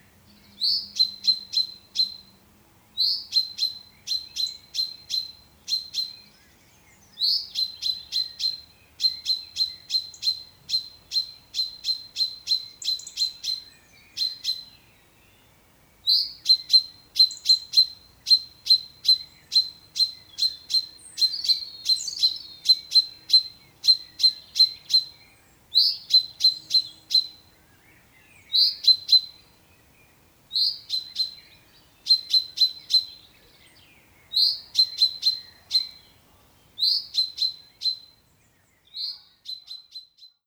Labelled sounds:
Common Chaffinch (Fringilla coelebs)
- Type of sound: alarm call